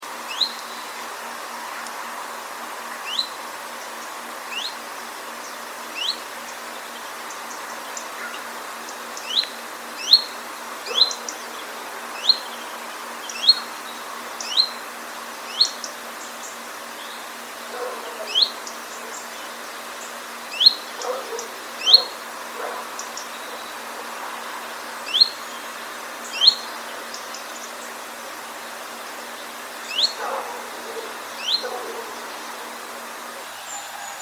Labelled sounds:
Common Chiffchaff (Phylloscopus collybita)
- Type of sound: call
- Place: Briteiros (Santo Estêvão), Guimarães, Braga, Portugal
- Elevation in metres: 130
- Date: 2022-11-01 12:17